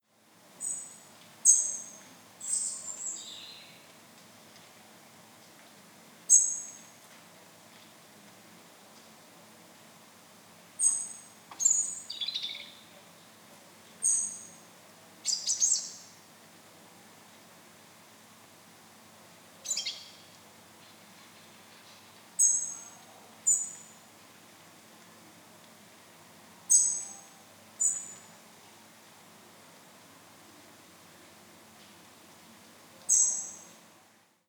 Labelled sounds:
European Robin (Erithacus rubecula)
- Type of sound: call, song
- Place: Cordes-sur-Ciel, Tarn, Occitanie, France
- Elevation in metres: 280
- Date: 2020-11-11 06:05